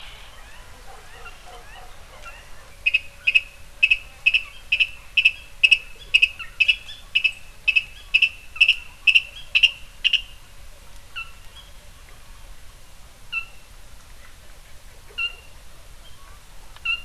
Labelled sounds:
Virginia Rail (Rallus limicola)
- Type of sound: song
- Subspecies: friedmanni
- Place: Almoloya marshes, México, Mexico
- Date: 2003-04-18 18:30
- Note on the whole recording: ID certainty 100%. (Archiv. tape 169 side B track 17 seq. D)